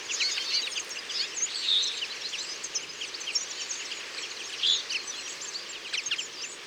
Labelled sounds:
Brambling (Fringilla montifringilla)
- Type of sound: call, flight call, song
- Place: Carolles, Manche, Normandie, France
- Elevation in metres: 40
- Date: 2021-10-24 09:00